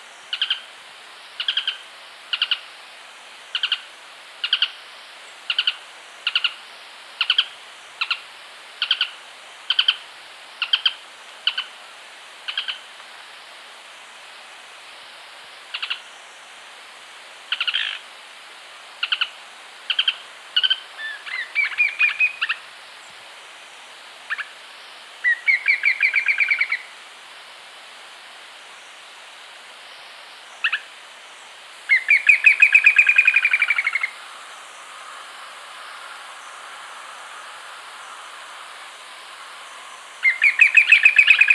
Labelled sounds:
Dusky Antbird (Cercomacroides tyrannina)